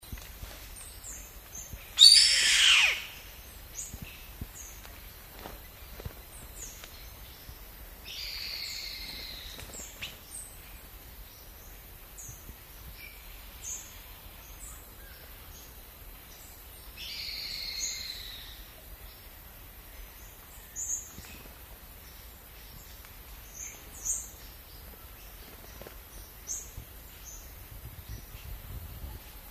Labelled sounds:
Yellow-headed Caracara (Milvago chimachima)
- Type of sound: call
- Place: Vale das Taquaras, RJ, Brazil
- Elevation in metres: 1100
- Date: 2009-06-28 17:40